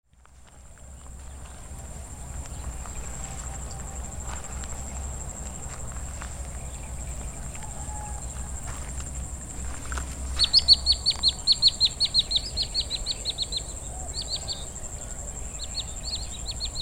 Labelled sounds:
Wood Sandpiper (Tringa glareola)
- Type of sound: flight call
- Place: Doi Lo paddies, Tambon Song Khwae, Amphoe Doi Lo, Chiang Mai, Thailand
- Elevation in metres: 280
- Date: 2015-10-28 16:55